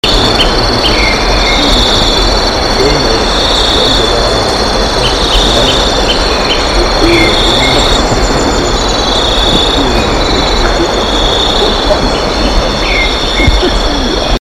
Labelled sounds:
Brown Tinamou (Crypturellus obsoletus)
- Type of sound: call
- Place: los Chilchos, Leimebamba, Amazonas, Peru
- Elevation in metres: 1750
- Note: bird not seen. initial ID was Rufous-breasted Antthrush corrected by Dan Lane